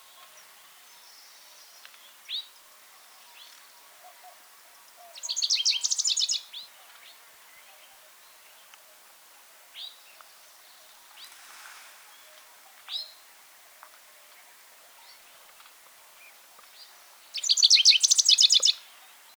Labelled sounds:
Rufous-crowned Sparrow (Aimophila ruficeps)
- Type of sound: song